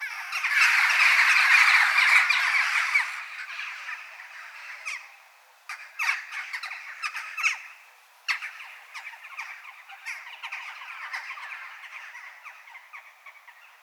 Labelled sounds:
Western Jackdaw (Coloeus monedula)
- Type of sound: call
- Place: Stendal (near Hansestadt Havelberg), Sachsen-Anhalt, Germany
- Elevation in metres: 50
- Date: 2018-10-21 13:30